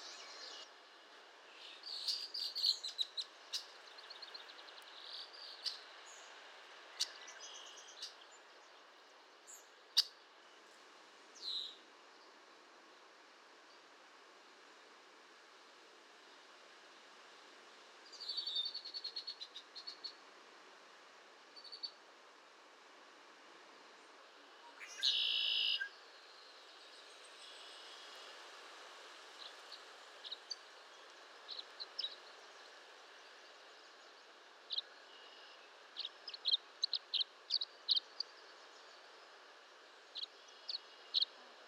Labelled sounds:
Red-winged Blackbird (Agelaius phoeniceus)